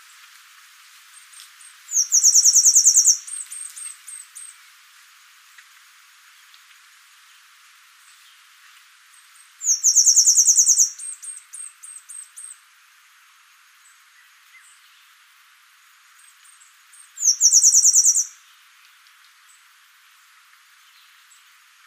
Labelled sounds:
Temminck's Seedeater (Sporophila falcirostris)
- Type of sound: song
- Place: Reserva Ecológica de Guapi Açu (REGUA), RJ, Brazil
- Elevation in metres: 30
- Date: 2015-10-03